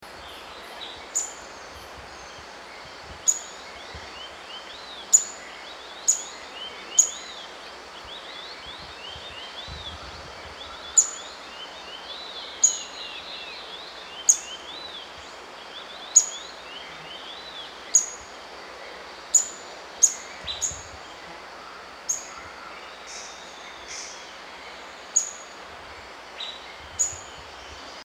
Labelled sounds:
White-browed Foliage-gleaner (Anabacerthia amaurotis)
- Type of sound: call
- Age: adult
- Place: Mata dos Caetés, Vargem Alta-ES, Espírito Santo, Brazil
- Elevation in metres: 950
- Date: 2020-11-27 07:00